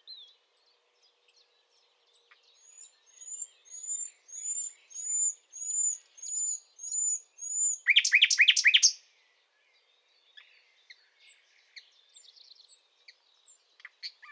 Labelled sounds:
Common Nightingale (Luscinia megarhynchos)
- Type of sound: song